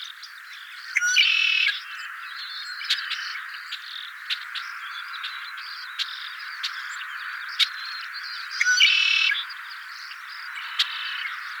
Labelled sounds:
Red-winged Blackbird (Agelaius phoeniceus)
- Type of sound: call, song
- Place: Littleton, Jefferson County, Colorado, United States
- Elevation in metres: 1700
- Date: 2014-04-06 07:00
- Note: Recorded near the Audubon Center feeders